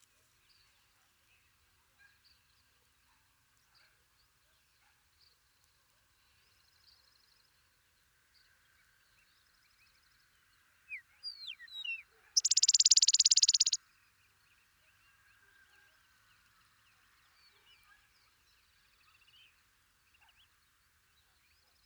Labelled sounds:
Eastern Meadowlark (Sturnella magna)